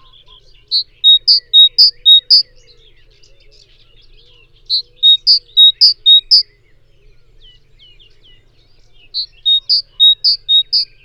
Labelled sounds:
Great Tit (Parus major)
- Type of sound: song